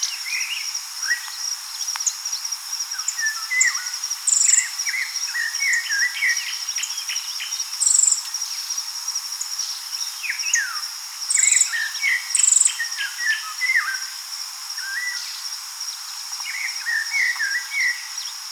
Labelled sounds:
Red-capped Robin-Chat (Cossypha natalensis)